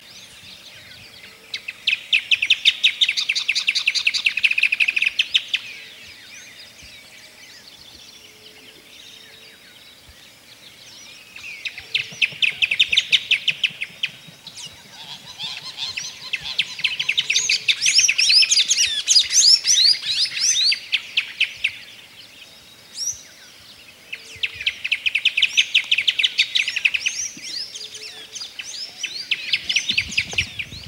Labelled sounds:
Band-tailed Hornero (Furnarius figulus)
- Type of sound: song
- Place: West of Jeremoabo, Bahia, Brazil
- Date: 2004-01-25 05:45
- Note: ID certainty 100%. (Archiv. tape 301 side A track 23 seq. A)